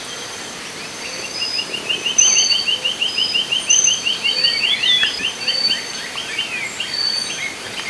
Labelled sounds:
Planalto Woodcreeper (Dendrocolaptes platyrostris)
- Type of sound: song
- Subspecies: intermedius
- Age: adult
- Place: ESEC de Murici, Murici-AL, Alagoas, Brazil
- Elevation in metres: 600
- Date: 2022-01-12 5:43